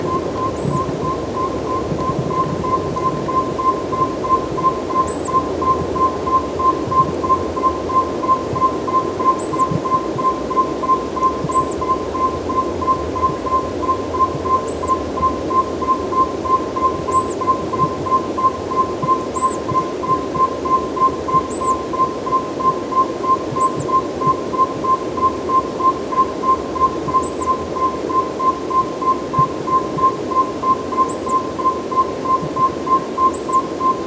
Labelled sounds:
Northern Saw-whet Owl (Aegolius acadicus)
- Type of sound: begging call, song
- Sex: female, male
- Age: adult
- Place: Cedar Spring, San Gabriel Mountains, Los Angeles County, California, United States
- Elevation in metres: 2100
- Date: 2020-05-12 20:00
- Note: Rapid male toots and female solicitation calls at a nest cavity in a dead white fir. Minor handling noise is audible (the dish was not mounted on a tripod for this recording). Trimmed and normalized to -3 dB. Habitat: open forest with white fir, Jeffrey pine, sugar pine, and incense cedar. Edits: trimmed and normalized to -3 dB. Equipment: Sound Devices MixPre 3, Sennheiser ME62, and a Telinga 22 inch parabola hand-held